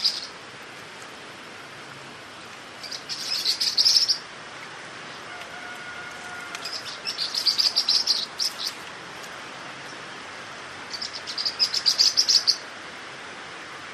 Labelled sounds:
Pacific Parrotlet (Forpus coelestis)
- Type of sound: song